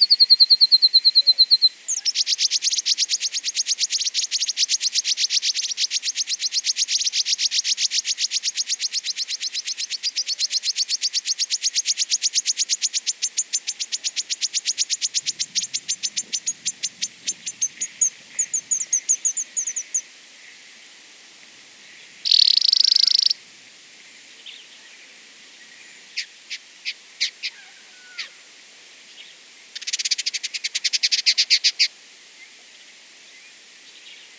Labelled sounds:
Purple Indigobird (Vidua purpurascens)
- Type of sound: song